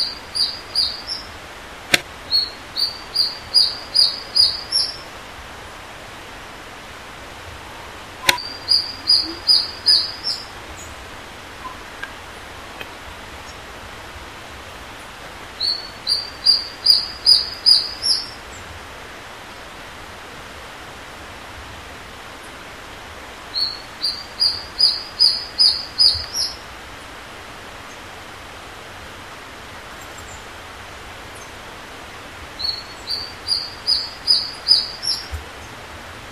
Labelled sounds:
Magdalena Antbird (Sipia palliata)
- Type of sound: call, song
- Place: Victoria, Caldas, Colombia
- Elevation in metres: 650
- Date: 2016-05-30 08:30